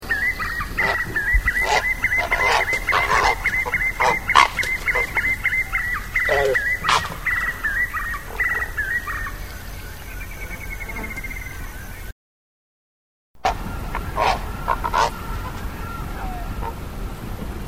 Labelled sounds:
Cocoi Heron (Ardea cocoi)
- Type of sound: call
- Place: Flor d'Oro, Noel Kempff Mercado NP, Santa Cruz, Bolivia
- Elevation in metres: 200
- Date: 1994-03-08 17:45
- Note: Consists of two parts. On a big oxbow lake with some current